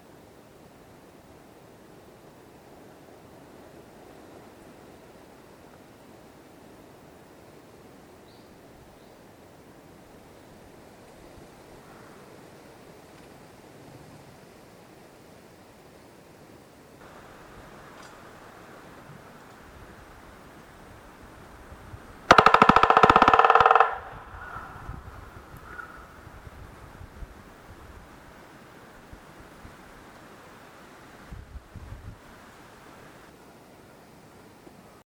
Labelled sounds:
White-backed Woodpecker (Dendrocopos leucotos)
- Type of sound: drumming